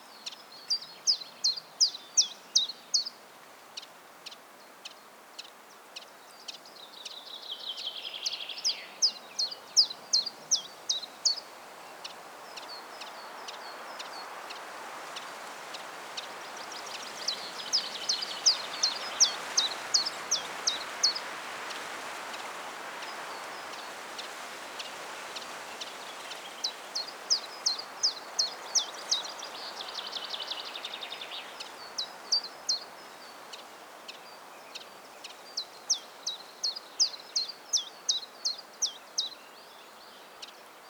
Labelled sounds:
Common Chiffchaff (Phylloscopus collybita)
- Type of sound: song